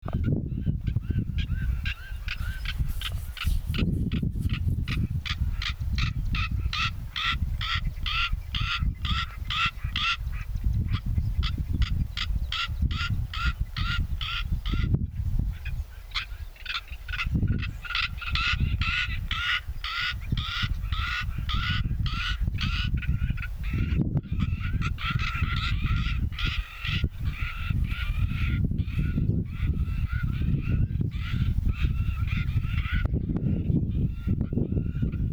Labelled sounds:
Northern Black Korhaan (Afrotis afraoides)
- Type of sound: call
- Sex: male
- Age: adult
- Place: Ezperanza, Vredefort, Free State, South Africa
- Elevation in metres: 1400
- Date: 2019-11-22 09:00